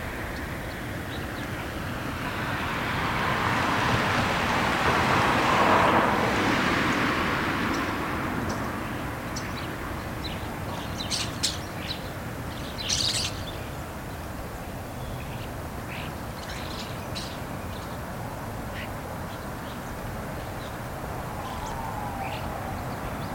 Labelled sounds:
Common Starling (Sturnus vulgaris)
- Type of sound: song